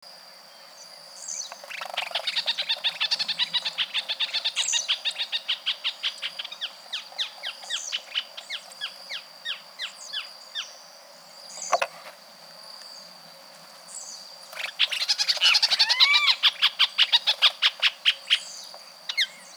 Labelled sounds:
Suiriri Flycatcher (Suiriri suiriri)
- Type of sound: song
- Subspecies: burmeisteri
- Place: Riolândia, Riolândia, São Paulo, Brazil
- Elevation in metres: 460
- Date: 2021-03-19 07:00